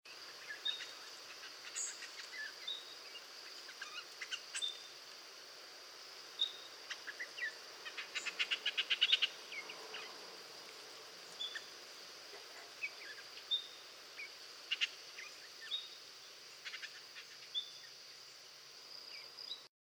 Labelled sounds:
Bullock's Oriole (Icterus bullockii)
- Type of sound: call, subsong
- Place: San Simon Cienega, Cochise County, Arizona, United States
- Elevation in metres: 1100
- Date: 2014-08-25 08:13
- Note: from a couple of female-plumaged bird, presumably a HY male; migrants at this location; Individual(s) No 1 on this date